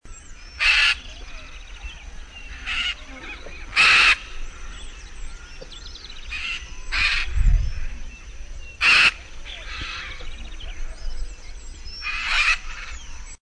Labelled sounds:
Chestnut-fronted Macaw (Ara severus)
- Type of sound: call, flight call
- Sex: female, male
- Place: Yacuma, Beni Department, Bolivia
- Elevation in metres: 190
- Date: 1998-10-02 06:00
- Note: Calls of two flying pairs departing from their roost site. About 50 pairs roosted in chonta palms near the main building of the biological station. They started calling before dawn